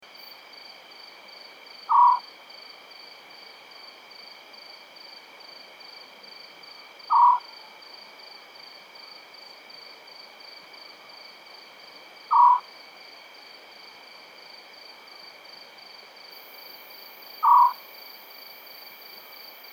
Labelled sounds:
African Scops Owl (Otus senegalensis)
- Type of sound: song
- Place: Mjejane Private Game Reserve, Hectorspruit, Mpumalanga, South Africa
- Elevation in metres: 220
- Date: 2017-07-08 21:00
- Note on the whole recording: Calling from a tall riverine tree next to the Crocodile River